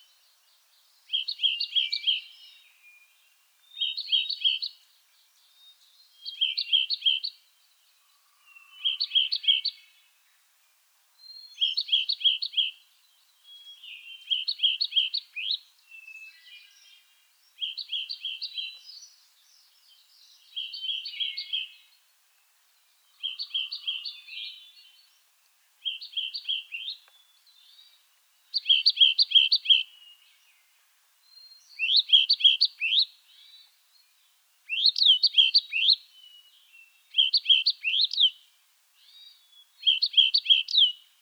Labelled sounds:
Olive Warbler (Peucedramus taeniatus)
- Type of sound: dawn song